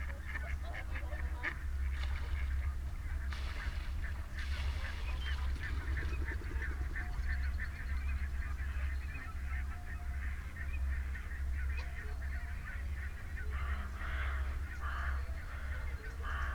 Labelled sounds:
Rook (Corvus frugilegus)